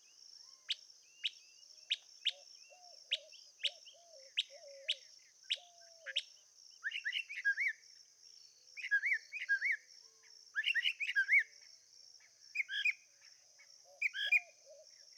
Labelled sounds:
Northern Mockingbird (Mimus polyglottos)